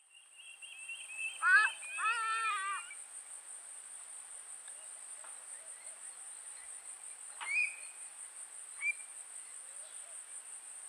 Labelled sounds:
Hadada Ibis (Bostrychia hagedash)
- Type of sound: flight call
- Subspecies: brevirostris
- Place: Lagune de Somone (Dalaal Diam), Senegal
- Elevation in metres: 0
- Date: 2017-10-09 19:00
- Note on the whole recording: Two birds flying towards the lagoon at dusk